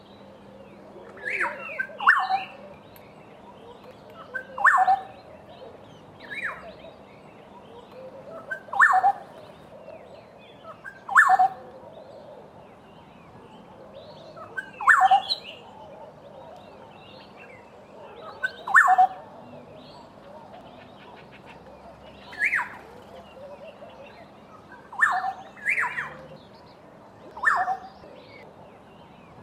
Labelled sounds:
Black-headed Oriole (Oriolus larvatus)
- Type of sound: call
- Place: Grahamstown, Western District, Eastern Cape, South Africa
- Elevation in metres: 600
- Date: 2018-07-29 08:00
- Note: Two birds calling in late winter from a suburban garden